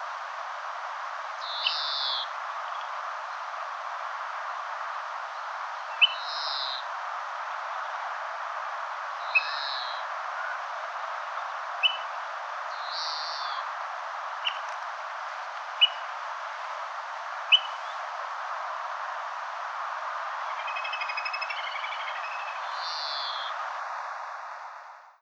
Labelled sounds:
Little Grebe (Tachybaptus ruficollis)